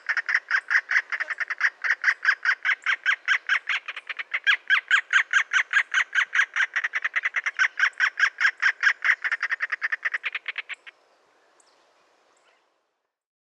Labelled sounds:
Spot-winged Falconet (Spiziapteryx circumcincta)
- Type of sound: call